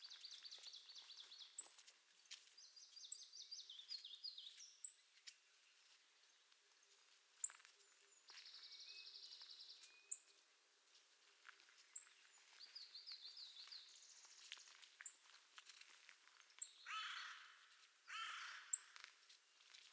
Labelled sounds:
Tristram's Bunting (Emberiza tristrami)
- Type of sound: call
- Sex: male
- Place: Dukhovo, Terneysky District, Primorskiy kray, Russian Federation
- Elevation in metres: 20
- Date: 2011-05-27 11:00
- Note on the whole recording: Deciduous birch woodland with light understorey. Normalised, 12dB HP filt at 3kHz